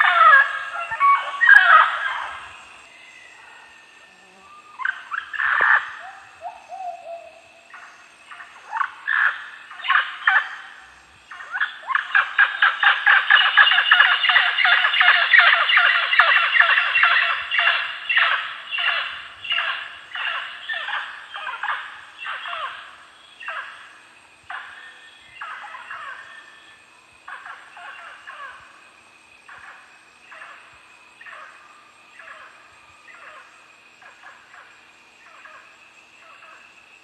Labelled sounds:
Southern Mealy Amazon (Amazona farinosa)